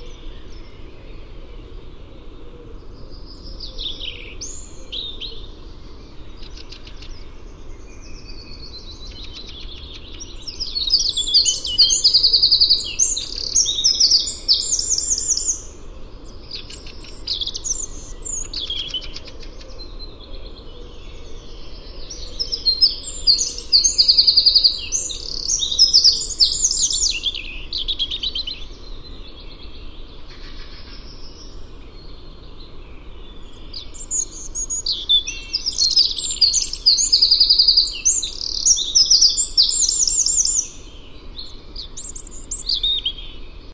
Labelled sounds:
Eurasian Wren (Troglodytes troglodytes)
- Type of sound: song